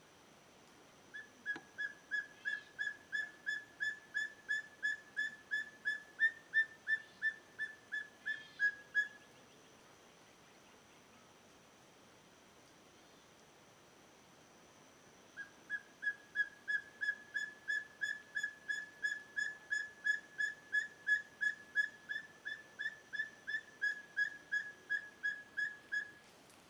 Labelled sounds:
Ferruginous Pygmy Owl (Glaucidium brasilianum)
- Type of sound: song
- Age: adult
- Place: Condomínio Mansões do Araguaia - Nova Crixás, Goiás, Brazil
- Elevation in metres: 240
- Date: 2023-10-14 15:51
- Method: in the hand